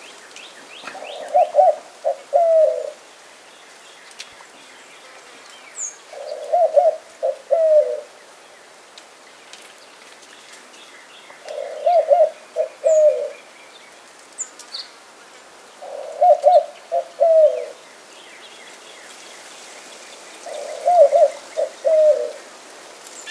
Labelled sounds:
White-winged Dove (Zenaida asiatica)
- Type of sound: song
- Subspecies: asiatica
- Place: South Llano River State Park, Junction, Kimble, Texas, United States
- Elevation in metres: 550
- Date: 2011-03-15 17:55
- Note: high pass filtering below 300Hz